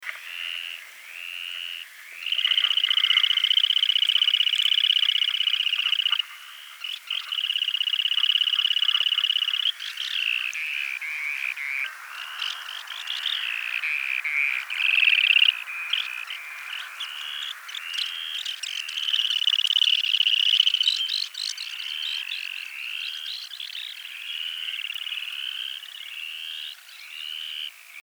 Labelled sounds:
Baird's Sandpiper (Calidris bairdii)
- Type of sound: display flight
- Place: Point Barrow (base of) North Slope, Alaska, United States
- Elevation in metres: 0
- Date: 2015-06-14 14:43
- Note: Probably same bird as XC276970